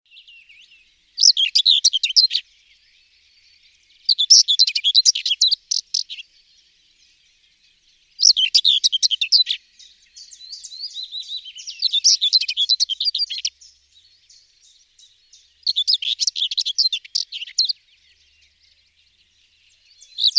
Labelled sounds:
Common Whitethroat (Curruca communis)
- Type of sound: song
- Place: in the morning Luxembourg Remerschen, Schengen
- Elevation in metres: 160
- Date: 1997-05-04